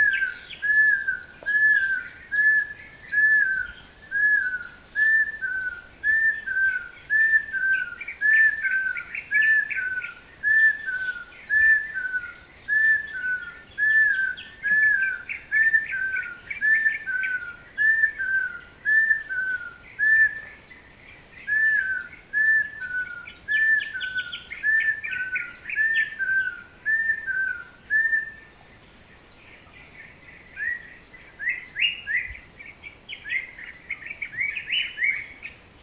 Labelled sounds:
Barred Long-tailed Cuckoo (Cercococcyx montanus)
- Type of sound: song